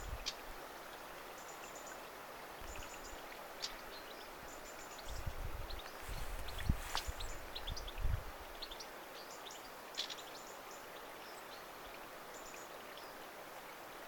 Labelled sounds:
Eurasian Reed Warbler (Acrocephalus scirpaceus)
- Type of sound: call
- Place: Ireland (near Maulagallane), Cork, County Cork, Ireland
- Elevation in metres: 30
- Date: 2021-10-04 02:00
- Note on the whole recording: migrant in last garden on Mizen